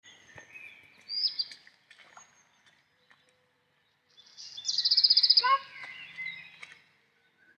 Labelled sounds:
Black Redstart (Phoenicurus ochruros)
- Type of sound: song
- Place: Gmina Pszczyna (near Łąka), pszczyński, śląskie, Poland
- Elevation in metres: 280
- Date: 2016-04-09 13:00